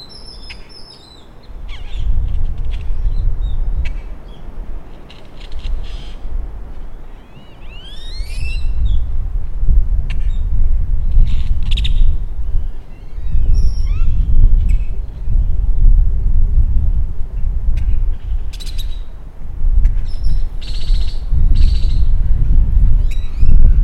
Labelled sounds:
Great-tailed Grackle (Quiscalus mexicanus)